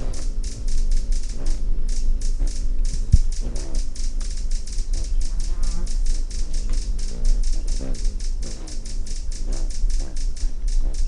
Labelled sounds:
Sapphire-spangled Emerald (Chionomesa lactea)
- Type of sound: song